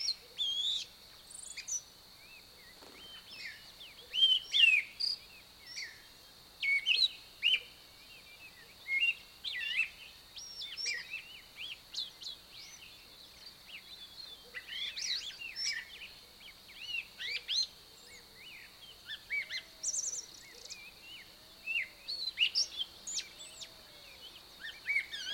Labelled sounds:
Great Thrush (Turdus fuscater)
- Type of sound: song